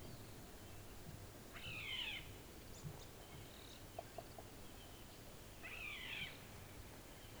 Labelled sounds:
Black-headed Oriole (Oriolus larvatus)
- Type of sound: call
- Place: Mpala Safari Lodge, South Africa
- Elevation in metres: 360
- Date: 2018-11-12 07:33